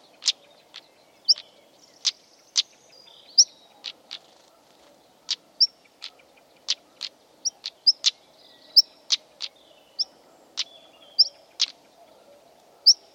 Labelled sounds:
European Stonechat (Saxicola rubicola)
- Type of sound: call